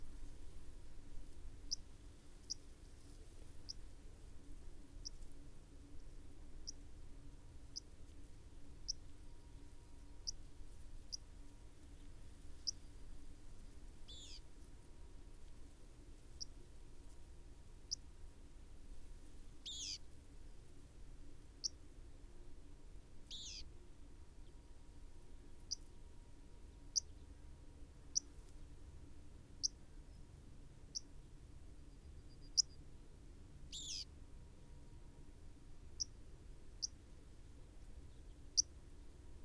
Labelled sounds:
Corn Bunting (Emberiza calandra)
- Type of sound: call
- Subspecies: calandra
- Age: adult
- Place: Ryedale District (near West Lutton), North Yorkshire, England, United Kingdom
- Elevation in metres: 110
- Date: 2021-07-25 07:48